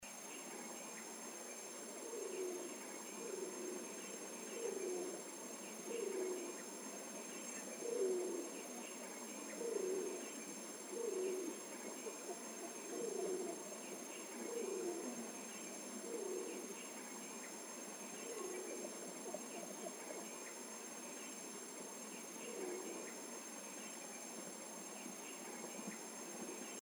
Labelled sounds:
Great Blue Turaco (Corythaeola cristata)
- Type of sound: call
- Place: Ruhija, Bwindi Impenetrable Forest, Kisoro, Western Region, Uganda
- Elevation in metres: 2400
- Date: 2015-02-27 17:04